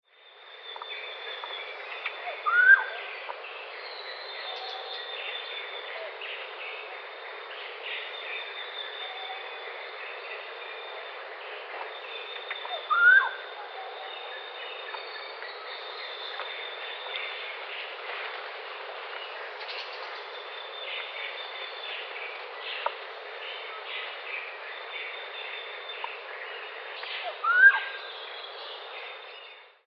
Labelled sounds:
Mountain Oriole (Oriolus percivali)
- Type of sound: song
- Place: Gatwamba Forest, Kenya
- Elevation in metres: 2300
- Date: 2015-11-02 12:15